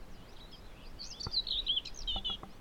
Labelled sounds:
Common Whitethroat (Curruca communis)
- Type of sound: song
- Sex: male
- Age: adult
- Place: Steps Hill, United Kingdom
- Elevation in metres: 240
- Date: 2020-05-06 10:00